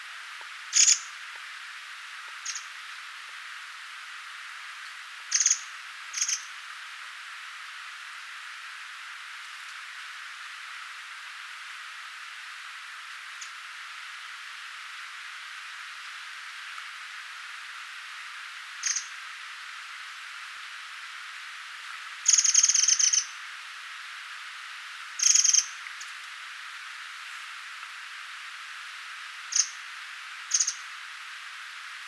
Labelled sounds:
Beautiful Sibia (Heterophasia pulchella)
- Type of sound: alarm call, call
- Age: adult
- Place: Mid Elevation, Mishmi Hills, Arunachal Pradesh, India
- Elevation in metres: 1900
- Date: 2024-02-06 11:30
- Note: calls of a single bird